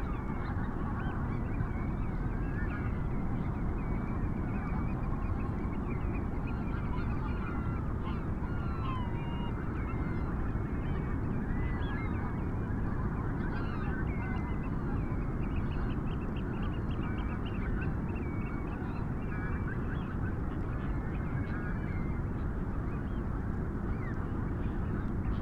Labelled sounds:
Pink-footed Goose (Anser brachyrhynchus)